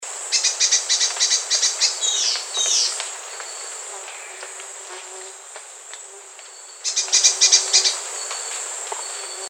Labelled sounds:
Tawny-faced Gnatwren (Microbates cinereiventris)
- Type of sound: call
- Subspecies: cinereiventris
- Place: Playa de Oro, Esmeraldas Province, Ecuador
- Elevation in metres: 160
- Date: 2001-04-09 00:00